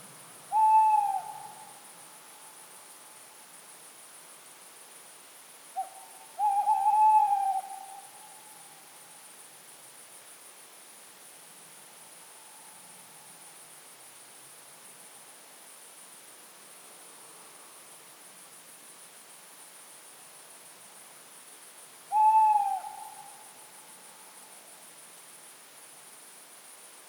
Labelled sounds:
Tawny Owl (Strix aluco)
- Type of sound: song
- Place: Paslières, Puy-de-Dôme, Auvergne-Rhône-Alpes, France
- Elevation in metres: 400
- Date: 2019-09-10 22:00
- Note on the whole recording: Bird singing from a copse of deciduous trees near a house; another bird answering from the other side of the valley. Background noises: air traffic Distance: >10m Equipment: Tascam DR-100mkIII + Sennheiser ME66/K6 + Rycote Super Softie Edits: -6dB high-pass filter at 500Hz